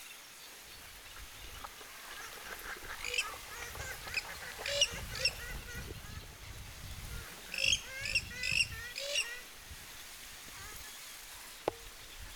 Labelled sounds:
Western Swamphen (Porphyrio porphyrio)
- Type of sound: call
- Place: Marjal dels Moros (Sagunt), Valencia, Comunidad Valenciana, Spain
- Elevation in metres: 0
- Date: 2020-06-11 11:10